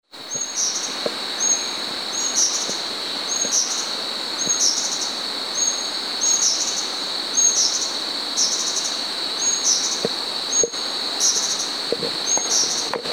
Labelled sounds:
Rufous-chested Flycatcher (Ficedula dumetoria)
- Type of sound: song
- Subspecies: muelleri
- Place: Mahua Waterfall, Tambunan, Sabah, Malaysia
- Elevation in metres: 1230
- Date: 2013-06-15 14:00